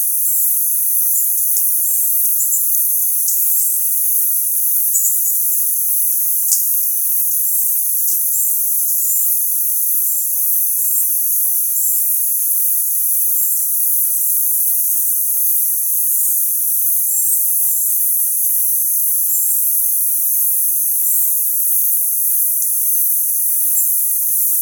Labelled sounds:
Red-faced Crimsonwing (Cryptospiza reichenovii)